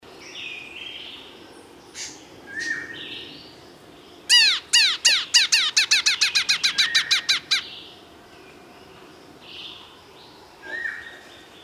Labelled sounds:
Grey-hooded Flycatcher (Mionectes rufiventris)
- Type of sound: song
- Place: Serra da Cantareira, Guarulhos, Sao Paulo state, Brazil
- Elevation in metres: 950
- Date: 2000-10-21 11:15